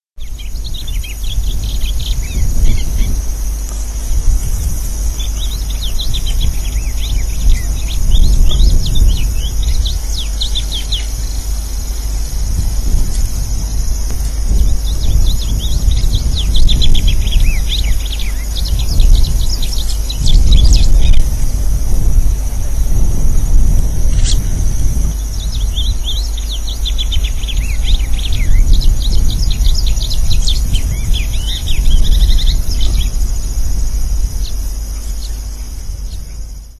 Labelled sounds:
Rusty-collared Seedeater (Sporophila collaris)
- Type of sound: song
- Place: Castillos-Rocha, Uruguay
- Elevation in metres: 10
- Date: 2020-01-30 07:30